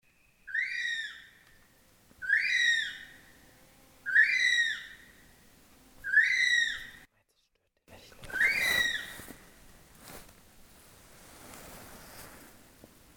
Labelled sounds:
Okarito Kiwi (Apteryx rowi)
- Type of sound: call
- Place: Okarito, Westland District, West Coast, New Zealand
- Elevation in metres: 40
- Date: 2016-02-13 22:00